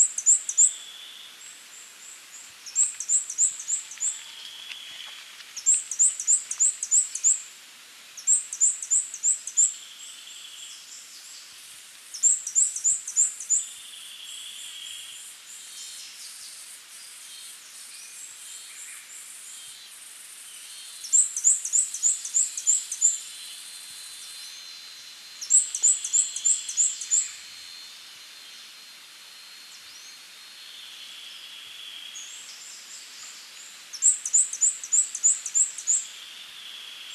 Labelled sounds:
White-chinned Sapphire (Chlorestes cyanus)
- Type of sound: song